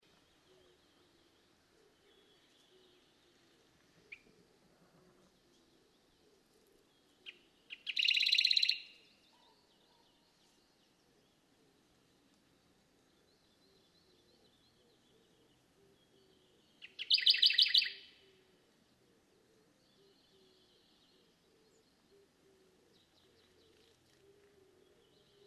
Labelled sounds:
Radde's Warbler (Phylloscopus schwarzi)
- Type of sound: song
- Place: Hulunbeier Shi, Neimenggu Zizhiqu, China
- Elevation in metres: 730
- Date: 2017-07-07 19:30
- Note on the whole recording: Not edited. Part of a longer recording. Bird sitting moving around but mostly between three & five metres up in a track side willow. Locally common & one of 10+ different Radde's Warblers that I sound recorded at this site during 4-13 July 2017